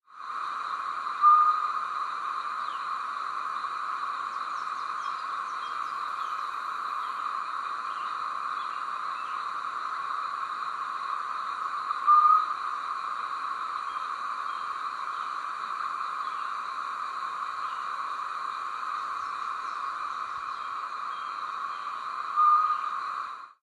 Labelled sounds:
Grey Tinamou (Tinamus tao)
- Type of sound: call
- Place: Tarapoto tunnel road, San Martín, Peru
- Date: 2008-01-02 17:15
- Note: ID certainty 100%. (Archiv. tape 525 side A track 92 seq. A)